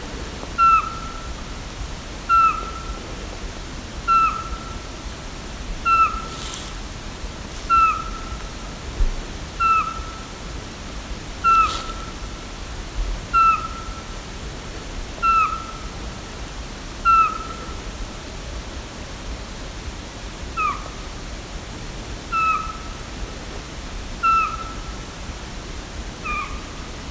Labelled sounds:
Eurasian Pygmy Owl (Glaucidium passerinum)
- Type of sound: song
- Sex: male
- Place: Kälstjärnen, Västernorrlands län, Sweden
- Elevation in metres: 60
- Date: 2020-02-14 17:10